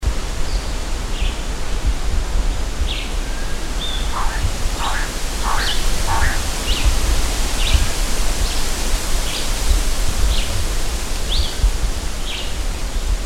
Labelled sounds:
Yellow-green Vireo (Vireo flavoviridis)
- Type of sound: call
- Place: OTS station, Palo Verde National Park, Guanacaste Costa Rica, Costa Rica
- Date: 2009-05-15 11:15